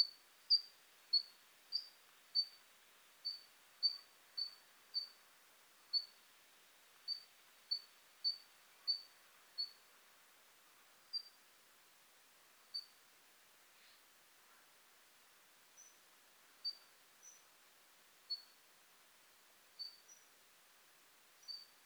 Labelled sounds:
Pale-legged Leaf Warbler (Phylloscopus tenellipes)
- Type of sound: call
- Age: adult
- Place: Big Jinshan Island, Shanghai, China
- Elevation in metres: 40
- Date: 2018-05-09 11:00
- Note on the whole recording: later call is Pale-legged